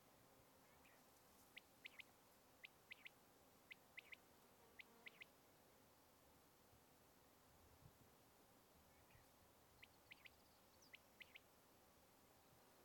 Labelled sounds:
Common Quail (Coturnix coturnix)
- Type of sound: song
- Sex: male
- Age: adult
- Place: Soulaire-et-Bourg, Maine-et-Loire, France
- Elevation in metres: 20
- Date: 2020-05-17 17:00